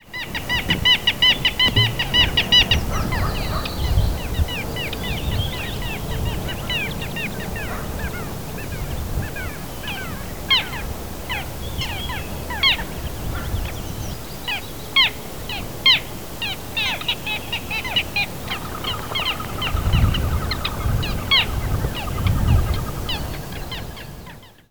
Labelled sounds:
Little Gull (Hydrocoloeus minutus)
- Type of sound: flight call
- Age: adult
- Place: Kuusamo, Koillismaa, Pohjois-Pohjanmaa, Finland
- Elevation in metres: 260
- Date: 2023-05-15 18:00